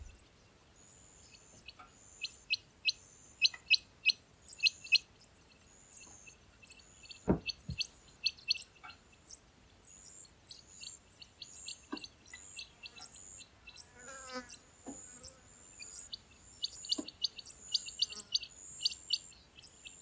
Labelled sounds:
Harlequin Quail (Coturnix delegorguei)
- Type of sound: call
- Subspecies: delegorguei
- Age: adult
- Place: Kruger National Park (near Kruger Park), Ehlanzeni, Mpumalanga, South Africa
- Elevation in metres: 280
- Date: 2021-02-07 16:00